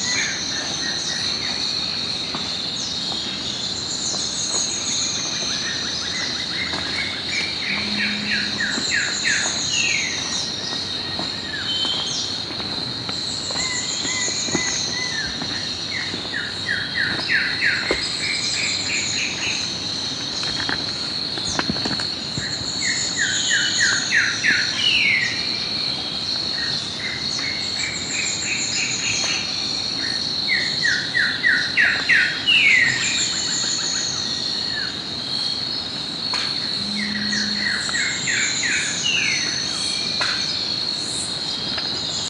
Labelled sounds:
Amazonian Umbrellabird (Cephalopterus ornatus)
- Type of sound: song